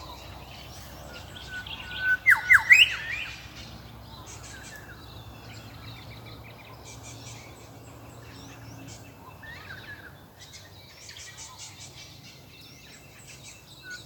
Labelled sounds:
Grey Shrikethrush (Colluricincla harmonica)
- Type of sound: song
- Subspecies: harmonica
- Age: adult
- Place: Aspley, Brisbane City, Queensland, Australia
- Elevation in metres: 30
- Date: 2020-10-04 07:45
- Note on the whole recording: two birds calling to one another